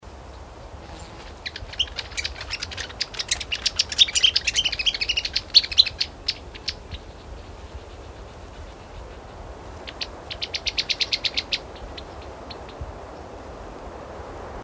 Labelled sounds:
White-throated Tyrannulet (Mecocerculus leucophrys)
- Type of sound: call
- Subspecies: montensis
- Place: Magdalena: San Lorenzo ridge, Sierra Nevada de Santa Marta, Colombia
- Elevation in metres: 2550
- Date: 2007-02-03 10:00
- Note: Humid forest. Krabbe (2008) cut 4. Tape reference: A 426-429